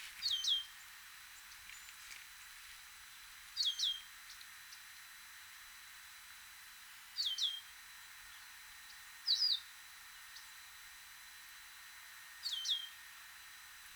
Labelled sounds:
Lesser Goldfinch (Spinus psaltria)
- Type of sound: call
- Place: Sweetwater Wetlands, Pima County, Arizona, United States
- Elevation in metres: 700
- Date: 2017-03-11 17:00